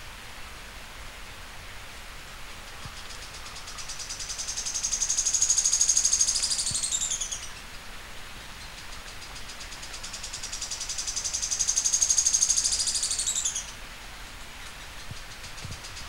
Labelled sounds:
Sharp-tailed Streamcreeper (Lochmias nematura)
- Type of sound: song